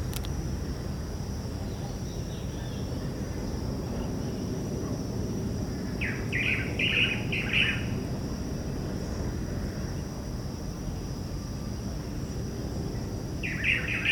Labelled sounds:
Blue Manakin (Chiroxiphia caudata)